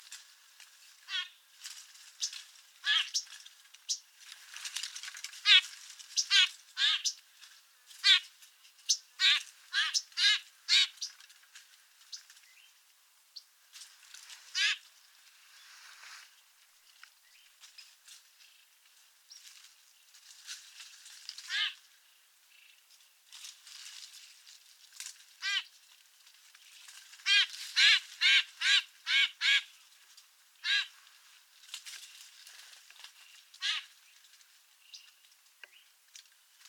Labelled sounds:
Black-vented Oriole (Icterus wagleri)
- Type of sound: call
- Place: Monte Albán, Santa Cruz Xoxocotlán, Oaxaca, Mexico
- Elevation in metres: 1900
- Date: 2023-02-23 06:55